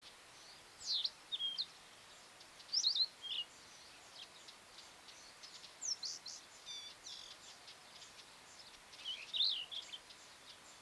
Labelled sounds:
Rufous-tailed Scrub Robin (Cercotrichas galactotes)
- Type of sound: song
- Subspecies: familiaris
- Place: Al Sikak, Al Udayd, Eastern Province, Saudi Arabia
- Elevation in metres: 10
- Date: 2021-04-30 07:00